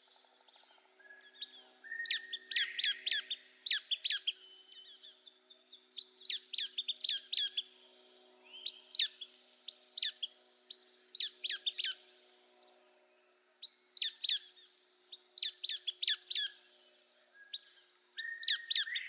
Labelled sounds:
Brown-headed Nuthatch (Sitta pusilla)
- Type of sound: call